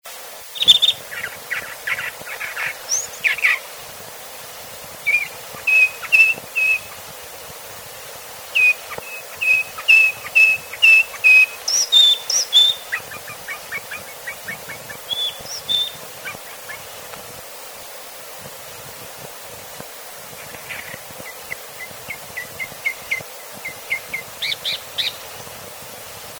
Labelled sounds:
Patagonian Mockingbird (Mimus patagonicus)
- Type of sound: song
- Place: Parque Nacional Lihuel Calel, La Pampa, Argentina
- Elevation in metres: 300
- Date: 2006-04-15 11:00